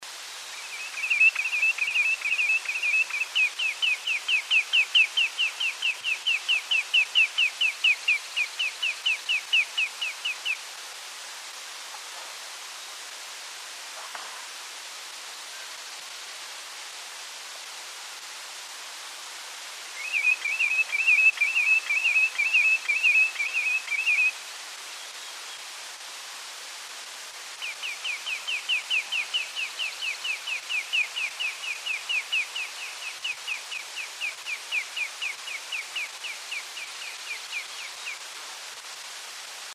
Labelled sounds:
Lesser Yellowlegs (Tringa flavipes)
- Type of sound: call
- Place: McKinley Bar Hiking Trail, Alaska, United States
- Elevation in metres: 611
- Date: 2011-06-19 09:26
- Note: Open, white spruce woodland about 2 km from the McKinley River